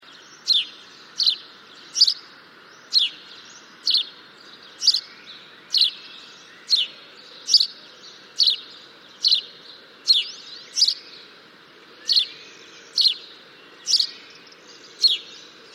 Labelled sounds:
House Sparrow (Passer domesticus)
- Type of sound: song
- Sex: male
- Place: Lleida city, Catalonia, Spain
- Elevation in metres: 170
- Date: 2017-03-23 08:09